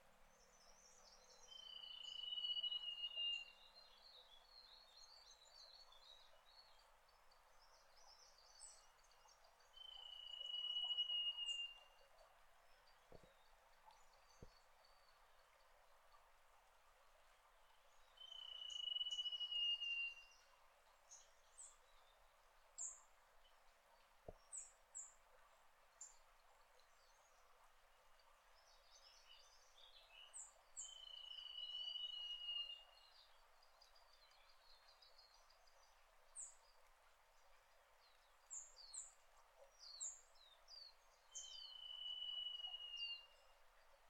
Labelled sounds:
Dark-backed Sibia (Heterophasia melanoleuca)
- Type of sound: song
- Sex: male
- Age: adult
- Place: Doi Inthanon National Park, Thailand
- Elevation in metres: 2600
- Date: 2023-11-10 11:00